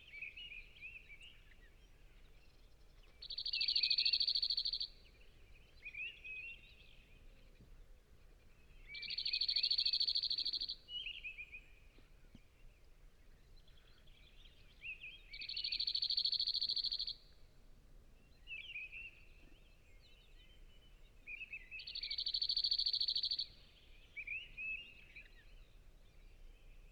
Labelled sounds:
Cirl Bunting (Emberiza cirlus)